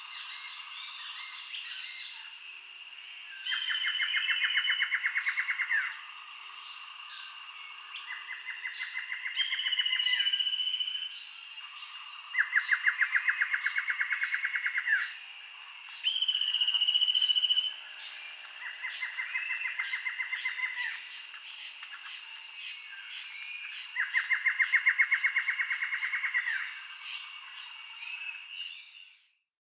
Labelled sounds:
Black-hooded Antshrike (Thamnophilus bridgesi)
- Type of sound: song